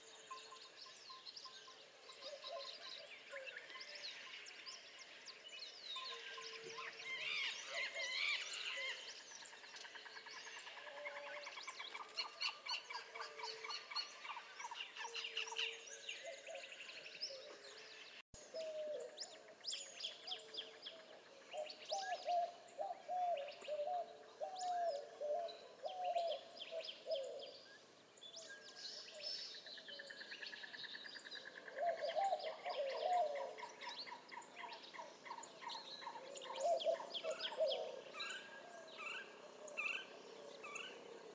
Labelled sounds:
Yellow-billed Cuckoo (Coccyzus americanus)
- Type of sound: call